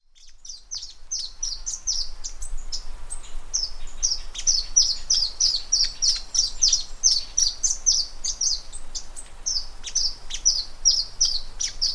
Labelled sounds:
Chestnut-bellied Flowerpiercer (Diglossa gloriosissima)
- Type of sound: song
- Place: Montezuma Peak Road, Pueblo Rico, Risaralda, W Andes - Tatama National Park, Colombia
- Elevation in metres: 2500